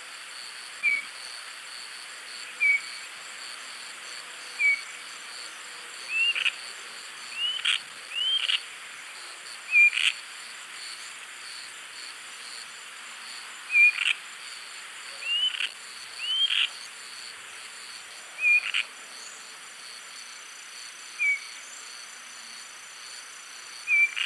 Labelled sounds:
White-tailed Kite (Elanus leucurus)